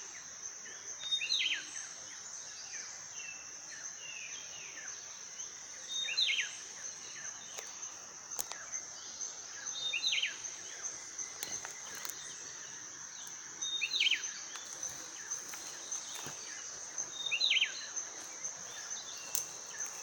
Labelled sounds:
Rufous-breasted Wren (Pheugopedius rutilus)
- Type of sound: song